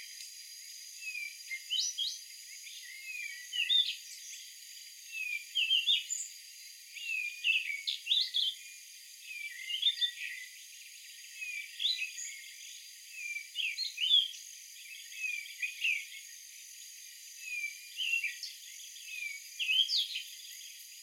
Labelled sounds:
Cape Robin-Chat (Cossypha caffra)
- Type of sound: call